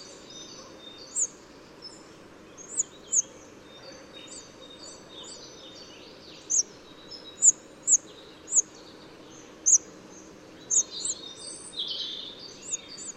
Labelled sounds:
Hawfinch (Coccothraustes coccothraustes)